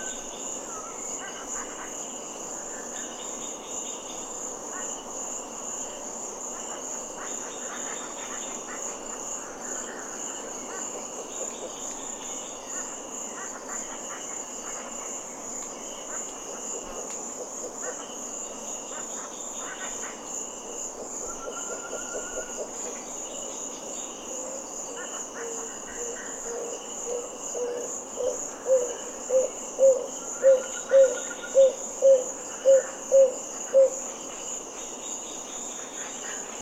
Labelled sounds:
Narina Trogon (Apaloderma narina)
- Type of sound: song